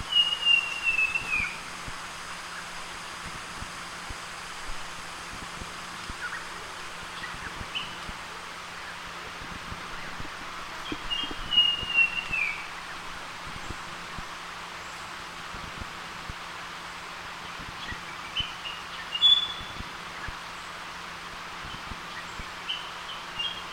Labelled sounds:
Northern Fantail (Rhipidura rufiventris)